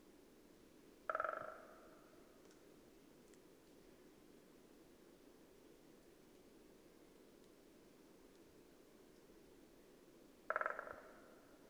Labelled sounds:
Great Spotted Woodpecker (Dendrocopos major)
- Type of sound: drumming